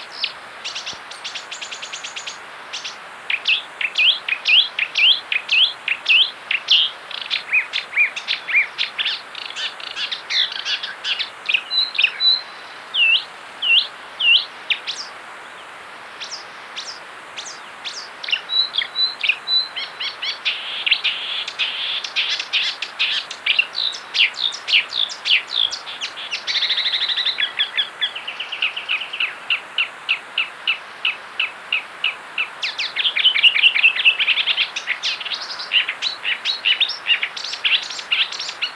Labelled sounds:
Marsh Warbler (Acrocephalus palustris)
- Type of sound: song